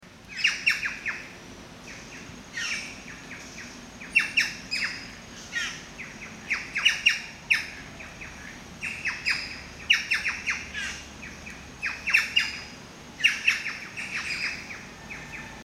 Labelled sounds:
Black-chested Jay (Cyanocorax affinis)
- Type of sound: song
- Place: Cerro Gaital, Anton, Cocle, Panama
- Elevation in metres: 650
- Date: 2012-10-21
- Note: recorded on Las Zamias Trail